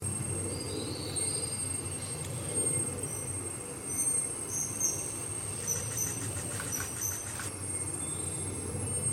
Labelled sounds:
Blue-banded Kingfisher (Alcedo euryzona)
- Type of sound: call
- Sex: male
- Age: adult
- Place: Sungai Congkak, Selangor, Malaysia
- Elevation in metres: 150
- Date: 2022-08-18 07:00